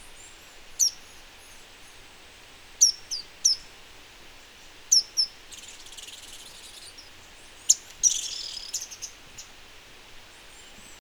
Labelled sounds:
Handsome Flycatcher (Nephelomyias pulcher)
- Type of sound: call